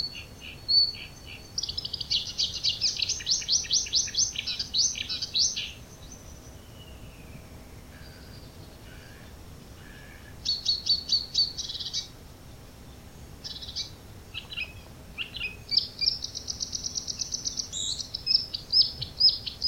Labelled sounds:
Marsh Warbler (Acrocephalus palustris)
- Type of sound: song